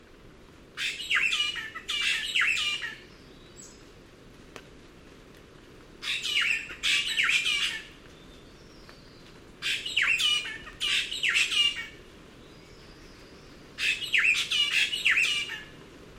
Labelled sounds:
Malia (Malia grata)
- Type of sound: call
- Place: Gunung Ambang, Sulawesi, Indonesia
- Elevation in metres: 1300
- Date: 2017-08-03 07:30